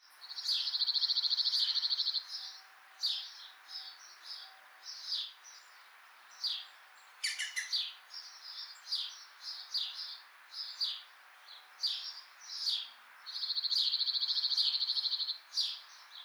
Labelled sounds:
Cirl Bunting (Emberiza cirlus)
- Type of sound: song
- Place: Logras, Péron, Ain, France
- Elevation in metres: 550
- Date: 2017-07-12 08:00